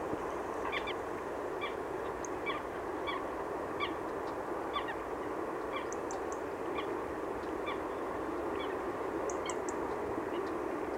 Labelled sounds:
Eurasian Coot (Fulica atra)
- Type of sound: call
- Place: Saint-Jean-le-Thomas, Manche, Normandie, France
- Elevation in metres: 10
- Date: 2022-01-14 17:00